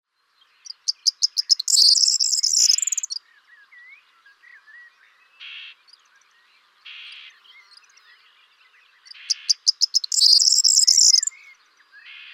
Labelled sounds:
Corn Bunting (Emberiza calandra)
- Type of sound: song
- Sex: male
- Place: Gmina Witonia (near Kuchary), łęczycki, województwo łódzkie, Poland
- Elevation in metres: 120
- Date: 2018-05-27 17:00